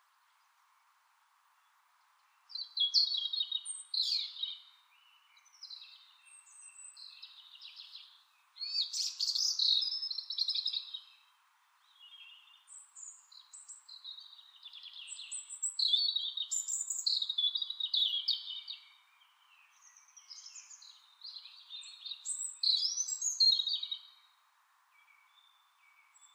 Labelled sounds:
European Robin (Erithacus rubecula)
- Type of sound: song